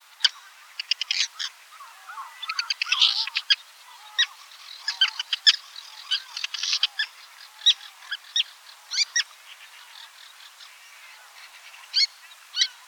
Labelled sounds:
Little Tern (Sternula albifrons)
- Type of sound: call, threat calls
- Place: Orbetello lagoon, Orbetello, Italy
- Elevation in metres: 0
- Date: 2005-06-07 07:30
- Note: a little tern chasing a common tern